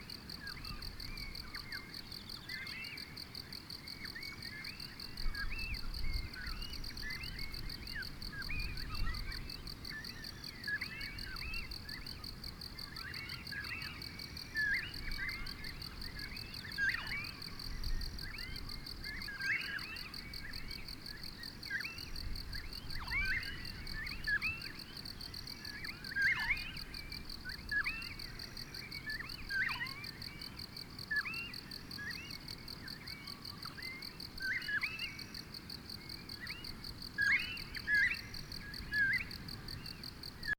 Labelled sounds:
Pied Currawong (Strepera graculina)
- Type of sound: call